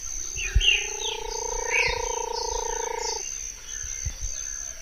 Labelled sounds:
West Peruvian Screech Owl (Megascops roboratus)
- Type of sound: song
- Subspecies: roboratus
- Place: Tamborapa, Cajamarca, Peru
- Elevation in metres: 500
- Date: 2016-03-18 06:00